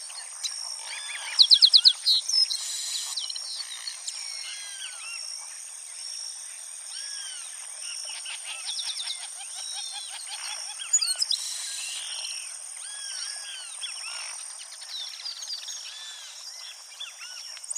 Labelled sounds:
Chestnut-capped Blackbird (Chrysomus ruficapillus)
- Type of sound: song
- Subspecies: frontalis
- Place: Reserva Ecológica de Guapi Açu (REGUA), RJ, Brazil
- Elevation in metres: 30
- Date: 2015-10-28 17:30